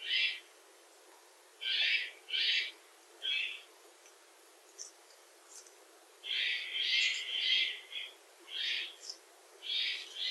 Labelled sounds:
Eurasian Jay (Garrulus glandarius)
- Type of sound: alarm call